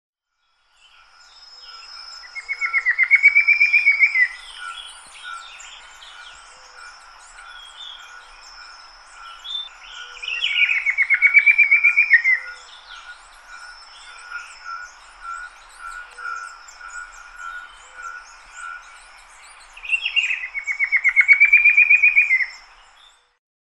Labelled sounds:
Rusty-breasted Antpitta (Grallaricula ferrugineipectus)
- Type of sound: song
- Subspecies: ferrugineipectus
- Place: Serrania de San Luis, Falcon, Venezuela
- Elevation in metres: 1000
- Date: 1995-04-30 10:15
- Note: ID certainty 100%. (Archiv. tape 17 side A track 42 seq. A)